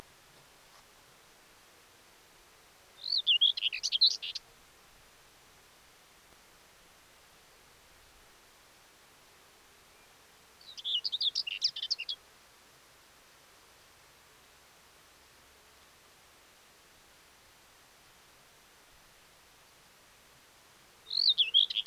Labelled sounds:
Common Whitethroat (Curruca communis)
- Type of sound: song
- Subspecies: communis
- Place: Great Britain, Norfolk, England, United Kingdom
- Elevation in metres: 40
- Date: 2020-06-14 11:00